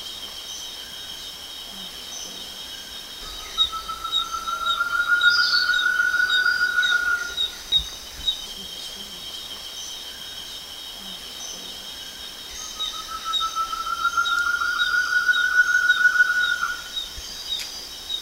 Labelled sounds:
Black-headed Antthrush (Formicarius nigricapillus)
- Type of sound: song